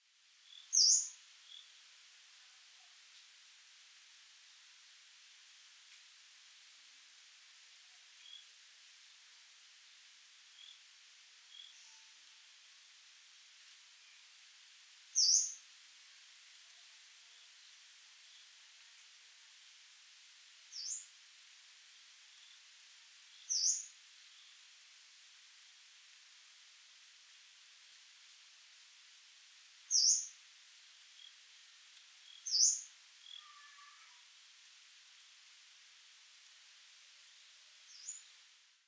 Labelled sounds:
Yellow-browed Warbler (Phylloscopus inornatus)
- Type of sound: call
- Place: Phou Fa, Phôngsali, Phongsali, Laos
- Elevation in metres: 1600
- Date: 2020-12-08 17:15